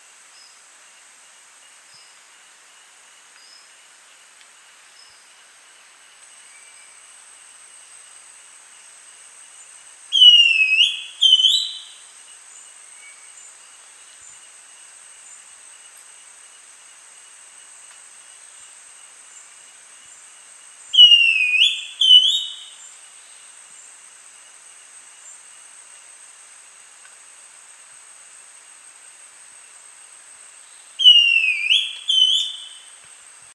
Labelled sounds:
Russet-winged Schiffornis (Schiffornis stenorhyncha)
- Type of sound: song